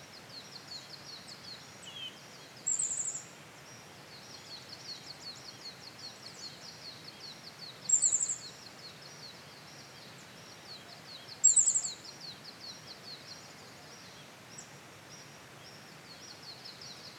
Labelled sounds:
Rufous-fronted Bushtit (Aegithalos iouschistos)
- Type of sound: call